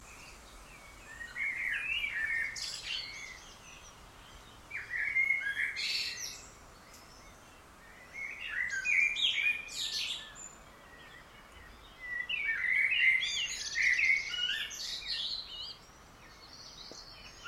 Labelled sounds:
Common Blackbird (Turdus merula)
- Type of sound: song
- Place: Poitiers, Vienne, Nouvelle-Aquitaine, France
- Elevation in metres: 110
- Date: 2018-06-06 22:00